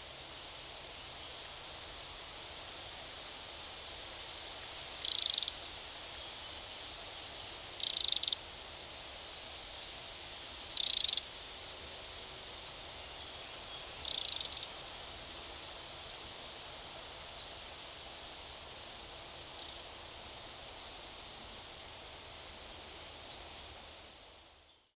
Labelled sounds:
Eurasian Wren (Troglodytes troglodytes)
- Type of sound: begging call